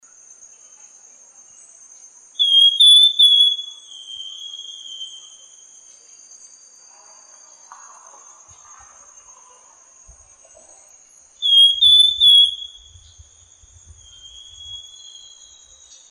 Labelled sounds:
Spot-necked Babbler (Stachyris strialata)
- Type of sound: call
- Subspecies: strialata
- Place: Tapan Road, West Sumatra, Sumatra, Indonesia
- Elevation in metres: 1050
- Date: 2008-07-20 12:43